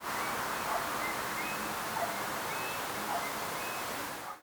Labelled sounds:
Eurasian Stone-curlew (Burhinus oedicnemus)
- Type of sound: nocturnal flight call, song
- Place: Santa Maria, Mato Santo Espírito(near Tavira), Tavira, Faro, Portugal
- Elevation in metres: 30
- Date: 2020-03-10 23:27